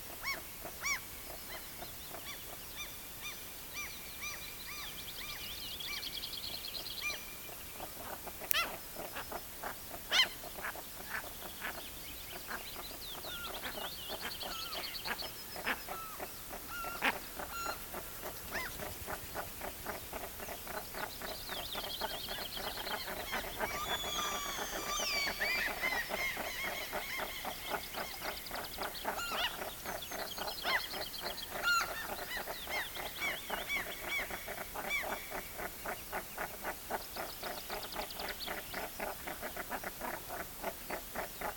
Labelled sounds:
Red-breasted Merganser (Mergus serrator)
- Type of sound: call